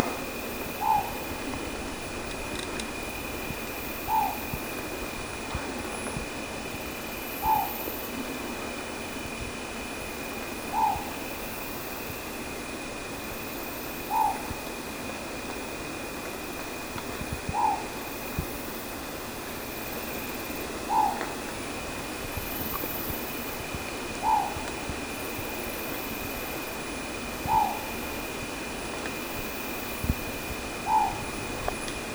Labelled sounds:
Long-whiskered Owlet (Xenoglaux loweryi)
- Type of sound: song
- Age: adult
- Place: Trocha Mono, Reserva Abra Patricia-Alto Nieva, Amazonas, Peru
- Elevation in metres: 2300
- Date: 2022-11-14 17:00